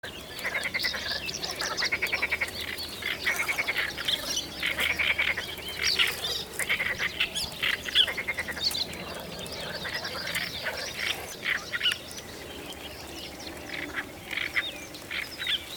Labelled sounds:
Great Reed Warbler (Acrocephalus arundinaceus)
- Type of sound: song
- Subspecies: zarudnyi
- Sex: male
- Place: Dombarovsky District, Orenburgskaya oblast, Russian Federation
- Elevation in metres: 280
- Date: 2014-05-18 05:00